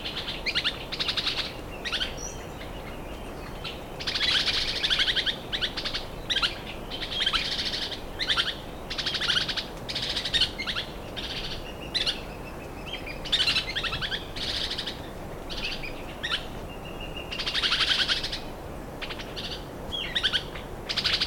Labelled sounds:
Western Fire-eye (Pyriglena maura)